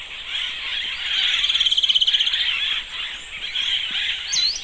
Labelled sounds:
Cinereous Becard (Pachyramphus rufus)
- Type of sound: call
- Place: Canoabo area, Carabobo, Venezuela
- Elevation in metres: 200
- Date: 1997-12-23 09:30
- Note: ID certainty 100%. (Archiv. tape 63 side B track 31 seq. A)